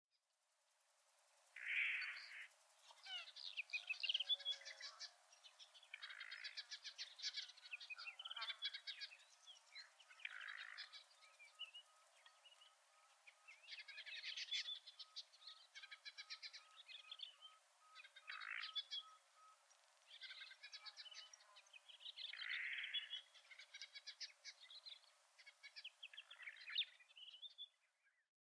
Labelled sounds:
Marico Flycatcher (Melaenornis mariquensis)
- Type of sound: alarm call, call
- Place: Pomfret (near Bray), Bophirima, North West, South Africa
- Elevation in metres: 1000
- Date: 2022-04-12 12:00